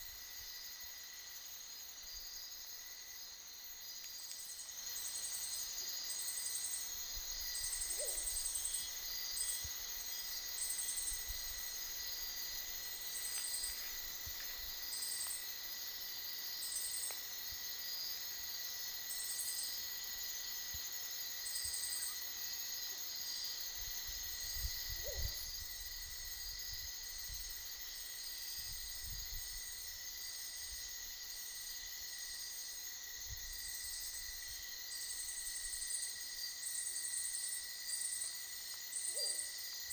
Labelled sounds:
Mottled Owl (Strix virgata)
- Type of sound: song
- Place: Arenal Volcano NP (Peninsula sector), Alajuela, Costa Rica
- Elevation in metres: 600
- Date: 2019-02-19 21:15